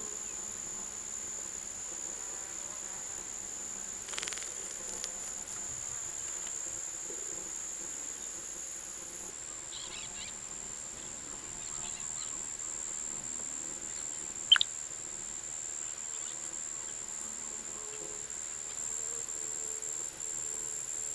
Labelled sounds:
Cock-tailed Tyrant (Alectrurus tricolor)
- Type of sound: call